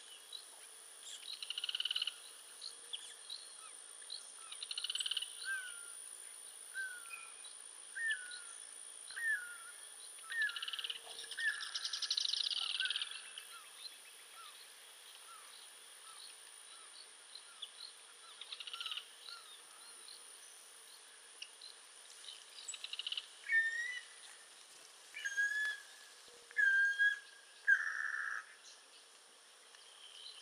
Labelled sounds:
Guira Cuckoo (Guira guira)